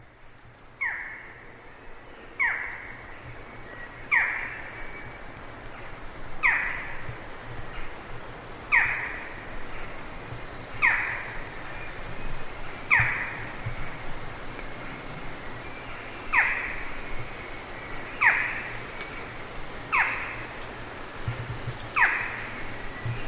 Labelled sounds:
Barred Forest Falcon (Micrastur ruficollis)
- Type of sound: song
- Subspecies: ruficollis
- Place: Reserva Biológica do Aguaí, Nova Veneza, Santa Catarina, Santa Catarina, Brazil
- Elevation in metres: 320
- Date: 2013-11-16 06:30